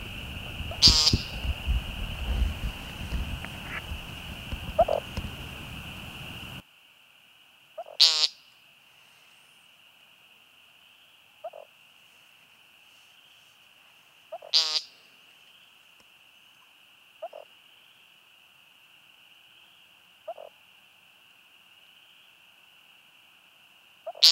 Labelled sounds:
American Woodcock (Scolopax minor)
- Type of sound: song